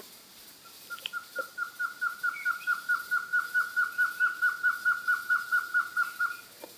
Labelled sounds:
Blue-crowned Trogon (Trogon curucui)
- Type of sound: song
- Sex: male
- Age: adult
- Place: Sinop, Cascalheiras - Mato Grosso, Brazil
- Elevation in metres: 340
- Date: 2022-09-22 9:04
- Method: in the hand